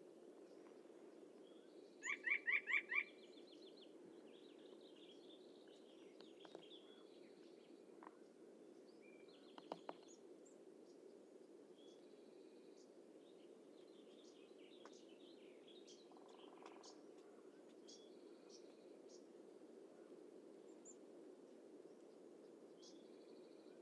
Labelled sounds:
White-breasted Nuthatch (Sitta carolinensis)